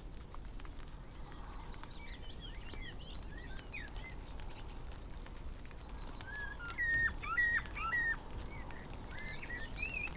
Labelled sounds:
Common Blackbird (Turdus merula)
- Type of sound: song